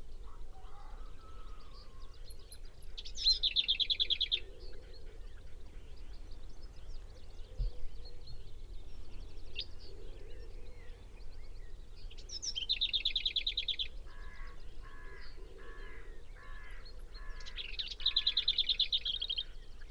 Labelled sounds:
Lesser Whitethroat (Curruca curruca)
- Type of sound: song